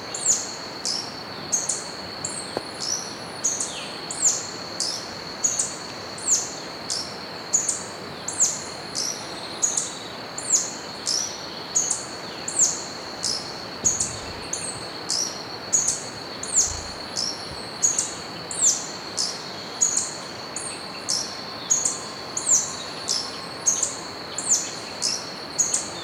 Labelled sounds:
Lazuline Sabrewing (Campylopterus falcatus)
- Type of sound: song